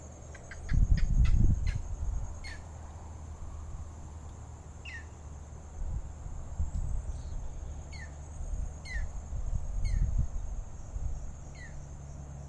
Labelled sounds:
Striated Heron (Butorides striata)
- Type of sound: alarm call, flight call
- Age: adult
- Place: Alagado do Cupe - Pousada Tabapitanga -Porto de Galinhas, Ipojuca, Pernambuco, Brazil
- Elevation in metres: 0
- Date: 2023-09-17 6:46
- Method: in the hand